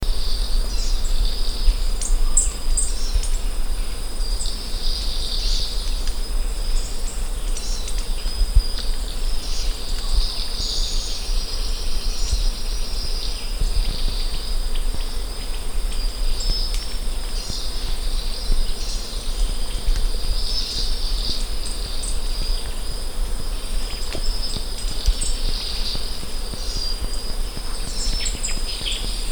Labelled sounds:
Spectacled Tetraka (Xanthomixis zosterops)
- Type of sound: call
- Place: Bemanevika, Bealanana District, Mahajanga Province, Madagascar
- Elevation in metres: 1600
- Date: 2020-12-04 11:05